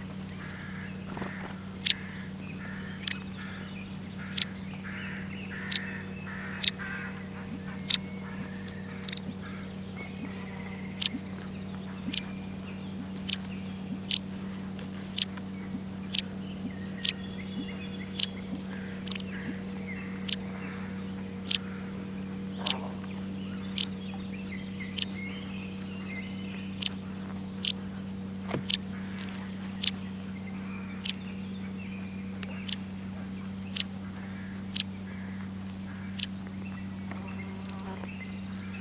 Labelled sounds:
White Wagtail (Motacilla alba)
- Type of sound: call